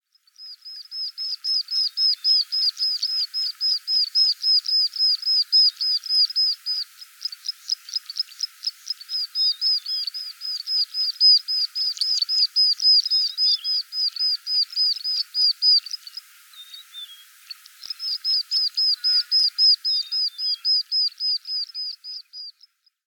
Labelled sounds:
Rufous-eared Warbler (Malcorus pectoralis)
- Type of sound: Fly, call
- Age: adult
- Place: City of Matlosana (near Dominion Reefs), Southern DC, North West, South Africa
- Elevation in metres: 1500
- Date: 2021-01-23 07:30
- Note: Calling from "bankrotbos"